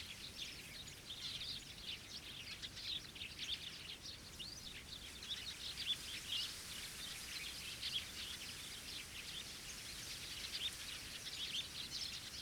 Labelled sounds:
Eurasian Tree Sparrow (Passer montanus)
- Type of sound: call